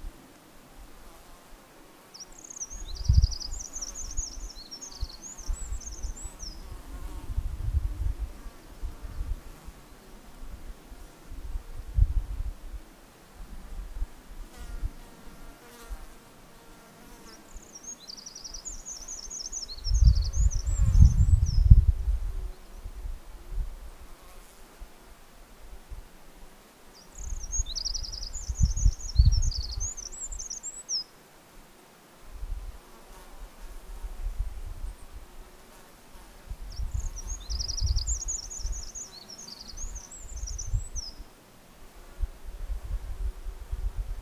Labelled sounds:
Eurasian Wren (Troglodytes troglodytes)
- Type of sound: song